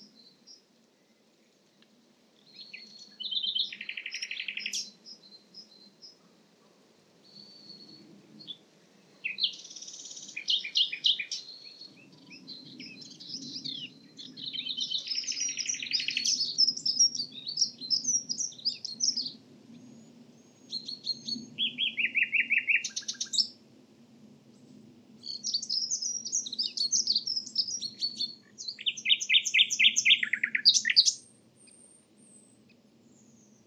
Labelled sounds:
Common Nightingale (Luscinia megarhynchos)
- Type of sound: song